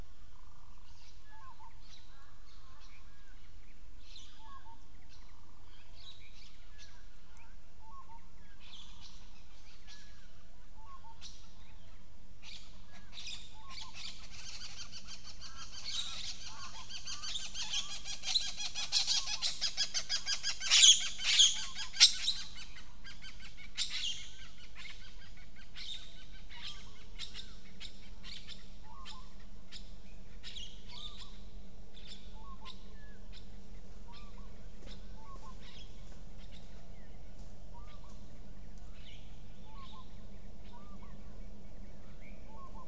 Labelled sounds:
Red-winged Parrot (Aprosmictus erythropterus)
- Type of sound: call
- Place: CAH05, Kakadu, West Arnhem Shire, Northern Territory, Australia
- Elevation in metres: 60
- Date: 2018-04-20 6:50
- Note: Starts at 0:13 secs - really loud and close calls of at least 2 birds; lots of interesting background birds there too. I think I noted all of them